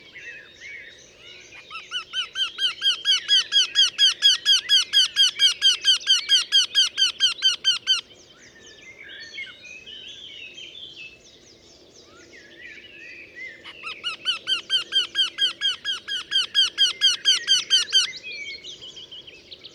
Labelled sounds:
Eurasian Wryneck (Jynx torquilla)
- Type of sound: song
- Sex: male
- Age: adult
- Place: Chassey, Côte-d'Or, Bourgogne-Franche-Comté, France
- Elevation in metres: 315
- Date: 2020-04-16 08:58